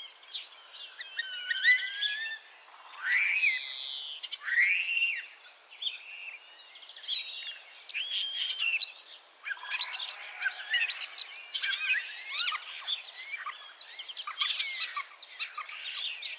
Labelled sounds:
Common Starling (Sturnus vulgaris)